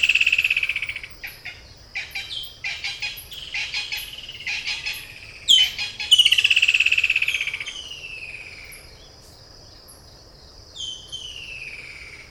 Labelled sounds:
Woodland Kingfisher (Halcyon senegalensis)
- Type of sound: song